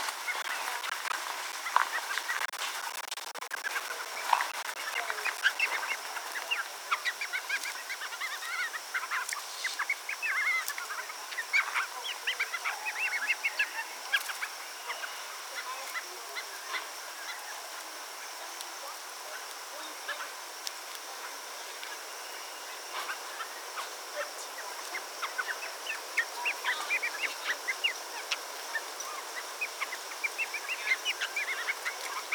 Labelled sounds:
Canada Jay (Perisoreus canadensis)